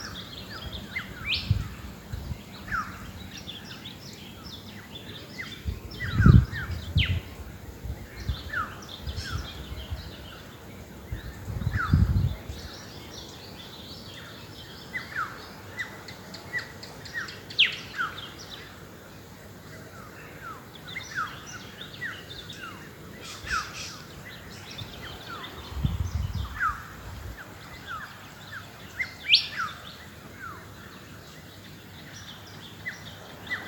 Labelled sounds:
Mangrove Golden Whistler (Pachycephala melanura)
- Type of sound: dawn song
- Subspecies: robusta
- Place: Nightcliff, Darwin Municipality, Northern Territory, Australia
- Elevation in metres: 10
- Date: 2022-02-21 06:21